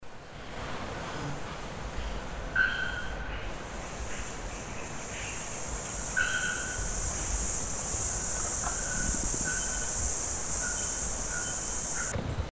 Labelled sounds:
Bare-throated Bellbird (Procnias nudicollis)
- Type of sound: song
- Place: Reserva Ecológica de Guapiaçu, RJ, Brazil
- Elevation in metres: 330
- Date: 2006-08-23 11:00
- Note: probably two - in the distance